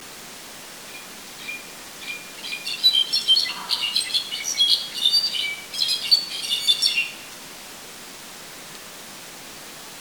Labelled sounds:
Brown-backed Solitaire (Myadestes occidentalis)
- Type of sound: song
- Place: Rancho Santa Barbara, Sonora, Mexico
- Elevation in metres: 1300
- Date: 2016-12-16 17:00
- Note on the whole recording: Two individuals countersinging in pine-oaks. Amplified (40dB)